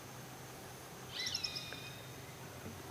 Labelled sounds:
Roadside Hawk (Rupornis magnirostris)
- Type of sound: song
- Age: adult
- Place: Condomínio Mansões do Araguaia - Nova Crixás, Goiás, Brazil
- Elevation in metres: 240
- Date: 2023-10-13 18:00
- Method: in the hand